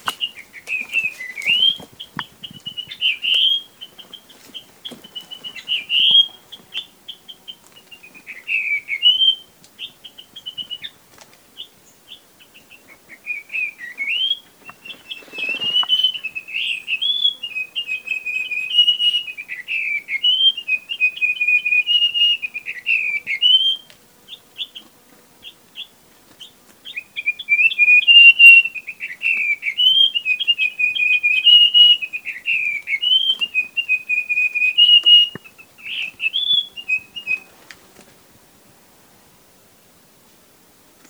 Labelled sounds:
Russet-crowned Warbler (Myiothlypis coronata)